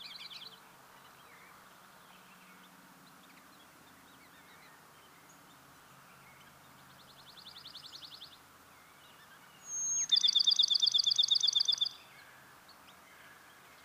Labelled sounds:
Bachman's Sparrow (Peucaea aestivalis)
- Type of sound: song